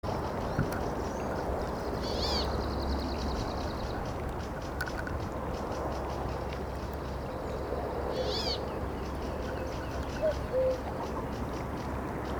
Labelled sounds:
Brambling (Fringilla montifringilla)
- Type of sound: call
- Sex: female
- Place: Noyabrsk, Gorod Noyabr'sk, Yamalo-Nenetskiy, Russian Federation
- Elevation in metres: 90
- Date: 2018-06-08 08:00
- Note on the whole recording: 4 and 7 sec call